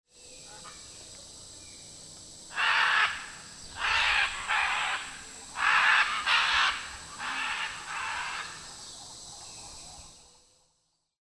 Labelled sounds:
Scarlet Macaw (Ara macao)
- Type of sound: call
- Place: Parque Nacional Carara, Puntarenas, Costa Rica
- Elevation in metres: 30
- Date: 2016-07-28 08:44
- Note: Calls given in flight